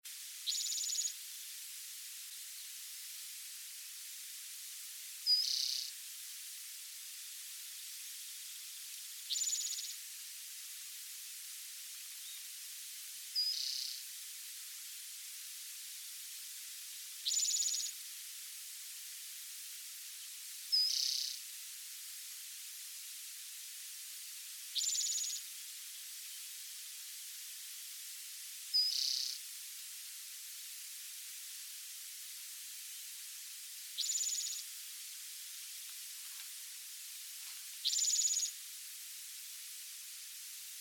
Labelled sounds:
Spotted Towhee (Pipilo maculatus)
- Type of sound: song
- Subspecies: falcinellus
- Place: Rose Mine Valley, San Bernardino Mountains, San Bernardino, California, United States
- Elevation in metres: 2100
- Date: 1995-06-22 08:30
- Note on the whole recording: hissy recording, but interesting alternating of song types, something I don't often encounter in this species; both generally coastal types, but one song type with a little introductory flourish